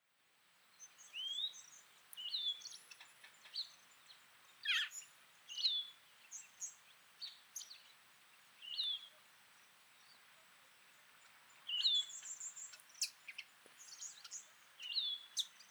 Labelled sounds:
Yellow-throated Longclaw (Macronyx croceus)
- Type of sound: song
- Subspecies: croceus
- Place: Lac Rose (Bonaba), Dakar, Senegal
- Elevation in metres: 0
- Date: 2019-07-21 09:30
- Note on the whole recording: Two birds responding to each other. Near site of XC483839 a few weeks earlier, possibly same bird